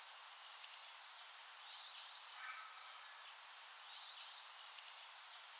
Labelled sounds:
Grey Wagtail (Motacilla cinerea)
- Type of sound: call, flight call
- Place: Arnhem, Arnhem, Gelderland, Netherlands
- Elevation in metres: 10
- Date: 2016-03-17 07:10